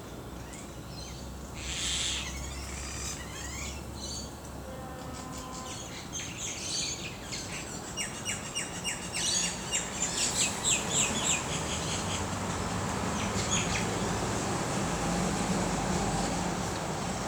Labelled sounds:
Common Myna (Acridotheres tristis)